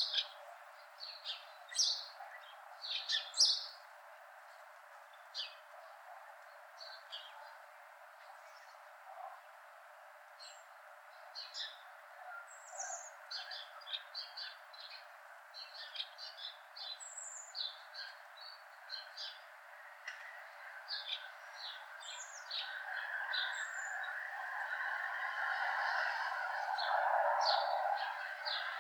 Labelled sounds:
Eurasian Tree Sparrow (Passer montanus)
- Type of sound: song